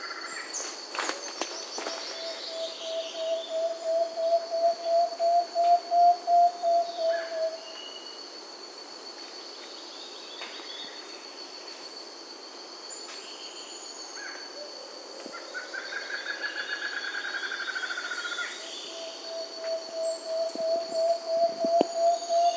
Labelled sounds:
Plain-backed Antpitta (Grallaria haplonota)
- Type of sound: song
- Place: Wild Sumaco, Napo, Ecuador
- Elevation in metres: 1700
- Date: 2017-10-18 09:30